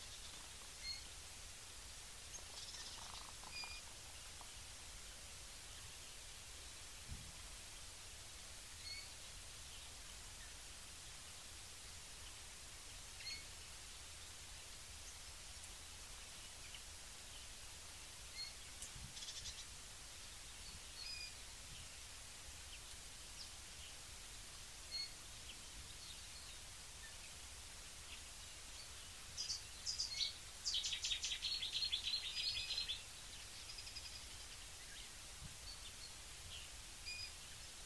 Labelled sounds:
Common Linnet (Linaria cannabina)